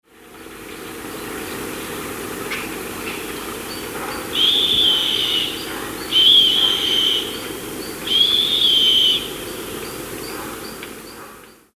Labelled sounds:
Grey-backed Hawk (Pseudastur occidentalis)
- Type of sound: call
- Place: Guayas: Cerro Blanco, Ecuador
- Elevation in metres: 50
- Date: 1995-12-06 08:15